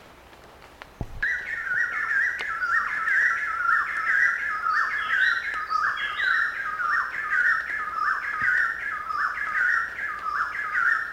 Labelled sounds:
Chestnut Wood Quail (Odontophorus hyperythrus)
- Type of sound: song